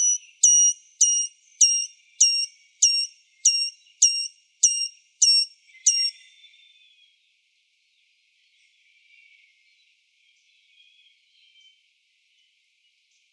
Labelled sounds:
Violet-crowned Hummingbird (Leucolia violiceps)
- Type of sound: song